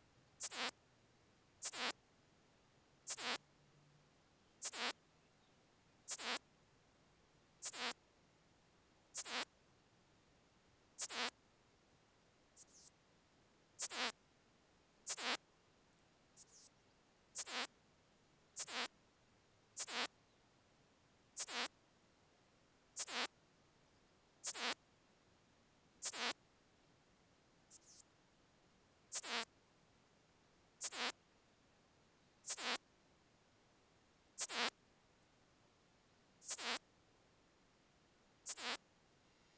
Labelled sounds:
Carlotta's Saddle Bush-cricket (Ephippiger carlottae)
- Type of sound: calling song